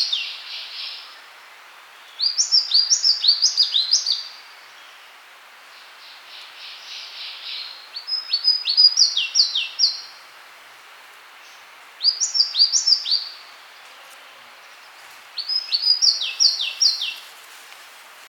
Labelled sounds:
Yellow-throated Woodland Warbler (Phylloscopus ruficapilla)
- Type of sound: song